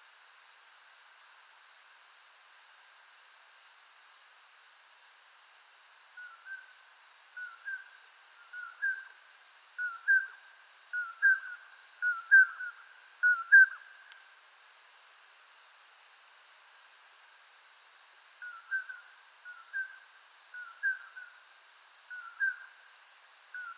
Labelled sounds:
Common Poorwill (Phalaenoptilus nuttallii)
- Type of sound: song